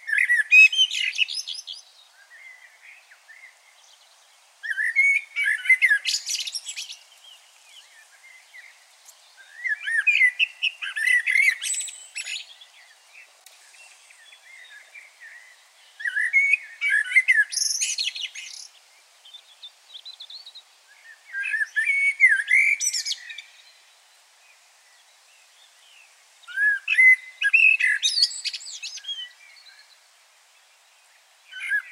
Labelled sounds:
Common Blackbird (Turdus merula)
- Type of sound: song